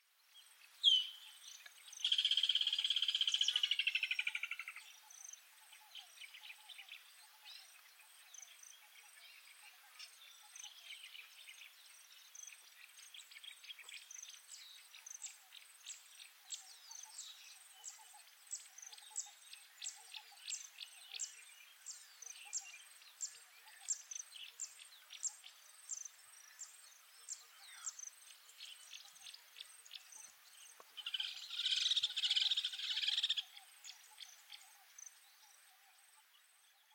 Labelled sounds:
Woodland Kingfisher (Halcyon senegalensis)
- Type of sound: song
- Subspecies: senegalensis
- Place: Ngalou, Palmarin, Fatick, Senegal
- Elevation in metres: 10
- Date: 2016-08-20 08:30
- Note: Singing at start of recording with response in the distance, and again two birds calling closer by at 00:30